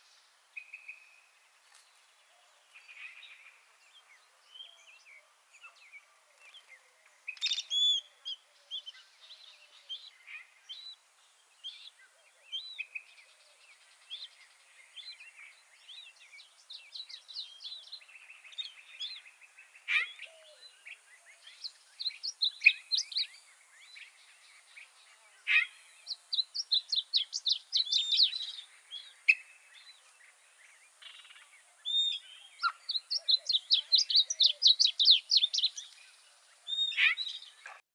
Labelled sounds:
Northern Beardless Tyrannulet (Camptostoma imberbe)